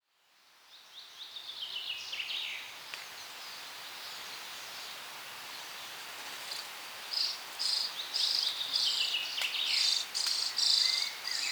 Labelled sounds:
Common Starling (Sturnus vulgaris)
- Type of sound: begging call
- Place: Gemeinde Schlins (near Schlins), Feldkirch, Vorarlberg, Austria
- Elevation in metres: 550
- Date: 2021-06-20 12:00
- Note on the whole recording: nestlings of Starlings in a woodpecker hole in an aspen tree since a couple of days , forest edge